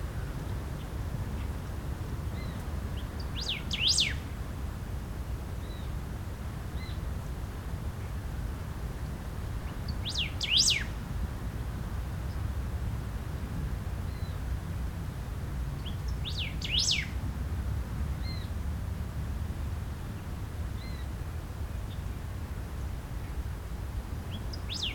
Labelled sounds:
Golden-billed Saltator (Saltator aurantiirostris)
- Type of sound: song